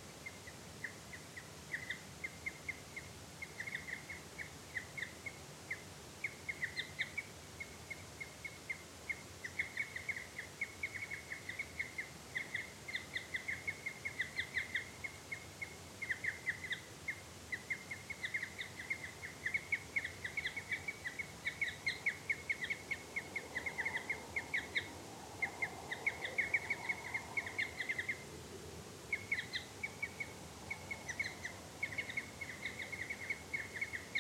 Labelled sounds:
Red Crossbill (Loxia curvirostra)
- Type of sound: excitement call